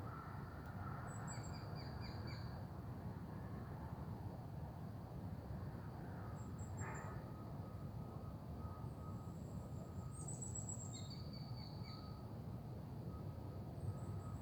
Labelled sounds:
Sharp-shinned Hawk (Accipiter striatus)
- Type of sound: call
- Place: Mount Royal Park (near Montréal), Communauté-Urbaine-de-Montréal, Québec, Canada
- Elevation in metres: 180
- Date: 2018-09-29 18:00